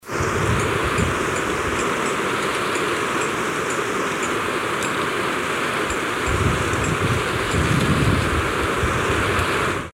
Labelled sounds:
Purple-throated Sunangel (Heliangelus viola)
- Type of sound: call
- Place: Loja: above Jimbura, Ecuador
- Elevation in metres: 3000
- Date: 1992-11-11 12:00